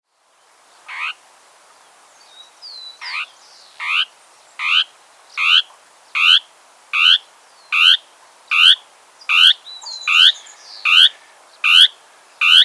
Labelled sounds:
Dusky Tapaculo (Scytalopus fuscus)
- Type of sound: song
- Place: Rio Maipo, V Region, Chile
- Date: 2003-10-15